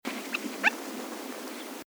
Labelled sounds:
Cream-colored Courser (Cursorius cursor)
- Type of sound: flight call
- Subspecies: bogolubovi
- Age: juvenile
- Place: Desert National Park, Thar Desert, near Jaisalmer, Rajasthan, India
- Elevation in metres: 170
- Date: 2013-01-22 15:30
- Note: A very brief cut of a bird in flight